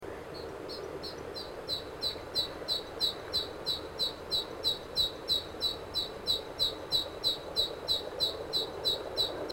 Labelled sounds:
Great Tit (Parus major)
- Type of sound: call
- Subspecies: newtoni
- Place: Walthamstow Reservoirs, London, United Kingdom
- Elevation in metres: 10
- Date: 2018-03-04 11:00
- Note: A bird calling from bushes next to a reservoir